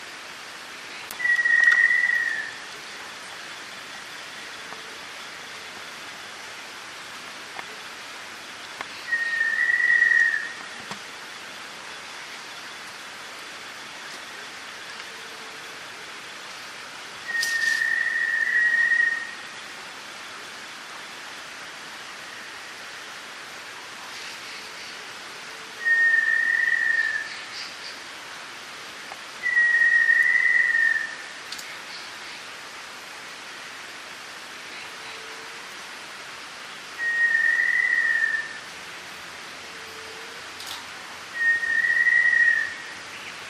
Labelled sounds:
Little Tinamou (Crypturellus soui)
- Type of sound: song
- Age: adult
- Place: Parque Estadual Altamiro de Moura Pacheco, Goianápolis, Goiás, Brazil
- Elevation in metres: 800
- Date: 2022-07-27 6:34